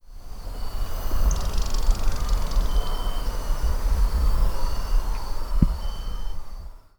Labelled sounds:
Sickle-winged Nightjar (Eleothreptus anomalus)
- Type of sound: song
- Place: Fazenda Água Limpa, Brasilia, Distrito Federal, Brazil
- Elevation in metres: 1100
- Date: 2020-10-14 22:00